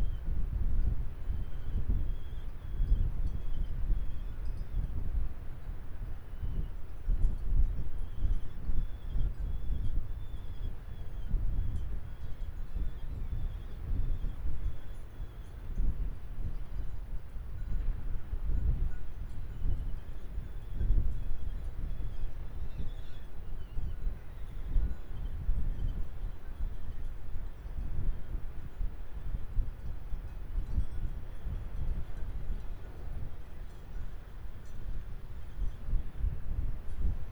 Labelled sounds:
Eleonora's Falcon (Falco eleonorae)
- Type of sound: call